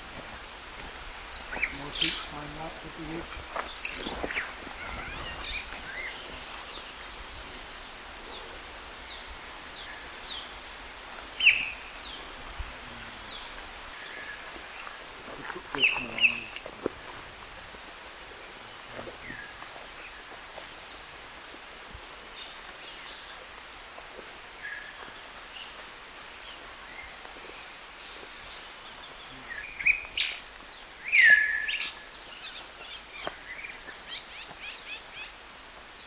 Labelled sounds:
Wetar Oriole (Oriolus finschi)
- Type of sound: song